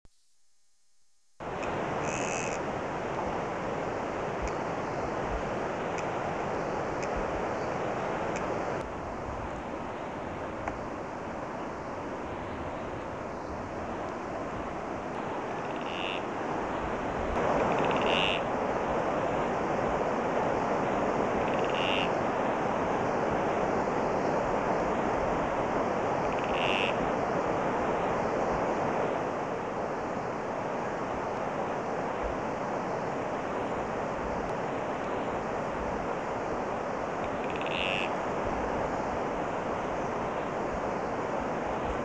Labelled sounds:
Chestnut-crested Cotinga (Ampelion rufaxilla)
- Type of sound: call, song
- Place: Pillahuata Area, Manu Road, Peru
- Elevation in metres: 2355
- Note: Same pair as previous recording